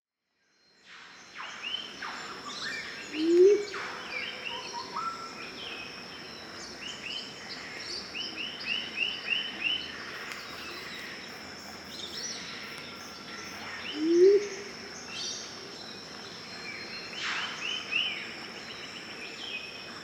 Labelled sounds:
Superb Fruit Dove (Ptilinopus superbus)
- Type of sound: song
- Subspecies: superbus
- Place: Butchers Creek, Tablelands Regional, Queensland, Australia
- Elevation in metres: 650
- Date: 2020-01-17 08:30